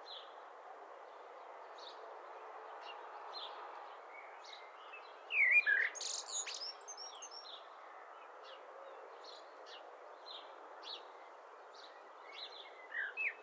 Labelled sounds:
Common Blackbird (Turdus merula)
- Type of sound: song